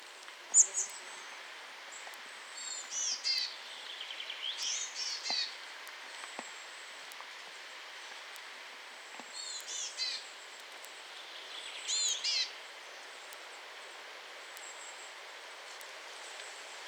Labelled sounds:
Willow Tit (Poecile montanus)
- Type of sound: alarm call, call
- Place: Prémanon, Jura, Bourgogne Franche-Comté, France
- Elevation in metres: 1200
- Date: 2018-06-27 06:30